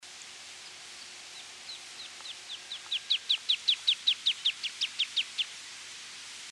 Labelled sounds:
Greater Thornbird (Phacellodomus ruber)
- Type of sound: subsong
- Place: Rio Araguaia, Parque Estadual do Cantão, Pium, Tocantins, Brazil
- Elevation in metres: 160
- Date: 1999-08-29 7:02
- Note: DCB 268-2r